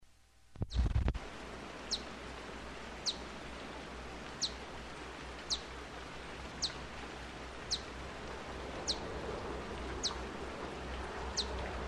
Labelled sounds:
Fawn-breasted Brilliant (Heliodoxa rubinoides)
- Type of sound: call
- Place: Reserva Tapichalaca, Valladolid, Zamora-Chinchipe, Ecuador
- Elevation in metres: 2450
- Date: 2005-12-18 16:00